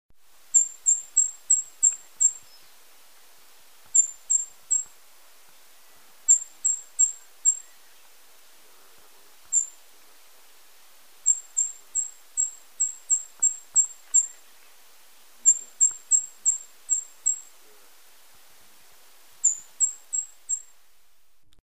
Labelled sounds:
Indigo Flowerpiercer (Diglossa indigotica)
- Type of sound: call
- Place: Nariño: E of Junín, Colombia
- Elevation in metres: 1150